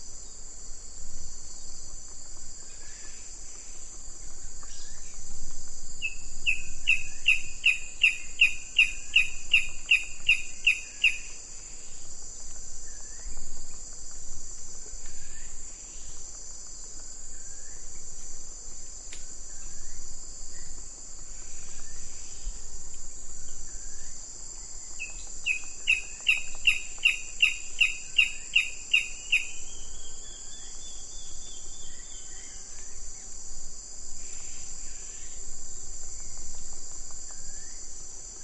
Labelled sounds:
Bamboo Antshrike (Cymbilaimus sanctaemariae)
- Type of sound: song